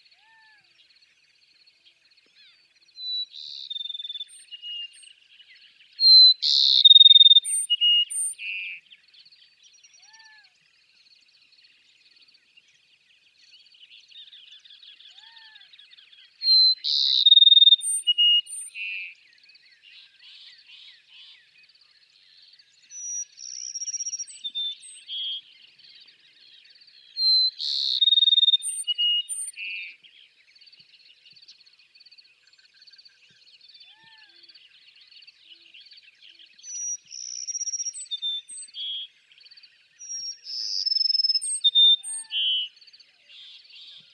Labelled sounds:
Cassin's Sparrow (Peucaea cassinii)
- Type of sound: dawn song